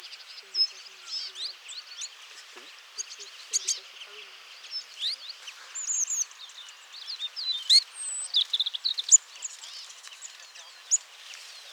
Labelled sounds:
Great Tit (Parus major)
- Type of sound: flight call
- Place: Carolles, Manche, Normandie, France
- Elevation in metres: 40
- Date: 2021-10-23 09:00